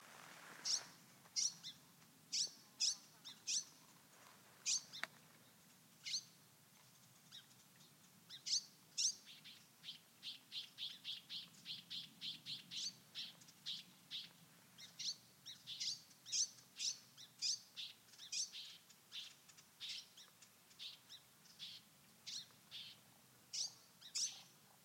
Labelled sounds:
Bewick's Wren (Thryomanes bewickii)
- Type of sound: call
- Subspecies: eremophilus
- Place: Bill Williams River NWR, Arizona, United States
- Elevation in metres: 150
- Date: 2012-11-30
- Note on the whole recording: Several individuals calling. Squeaky, rasping, and double-note calls